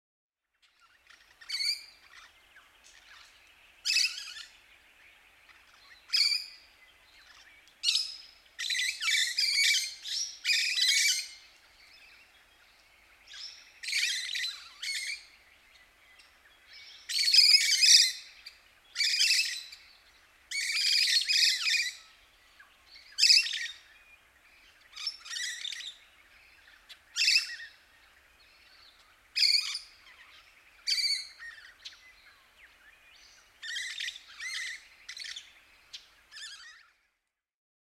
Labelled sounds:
Musk Lorikeet (Glossopsitta concinna)
- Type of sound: call
- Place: Kings Plains National Park, New South Wales, Australia
- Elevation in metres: 900
- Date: 2013-07-07 07:00